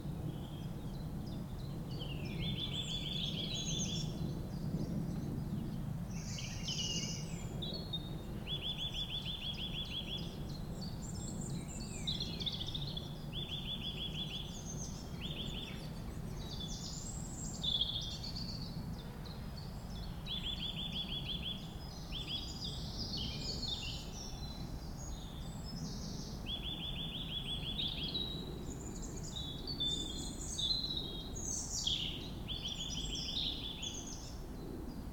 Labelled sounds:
Eurasian Nuthatch (Sitta europaea)
- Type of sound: song
- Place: Folk's Wood (near Lympne), Kent, England, United Kingdom
- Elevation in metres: 90
- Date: 2022-03-28 11:00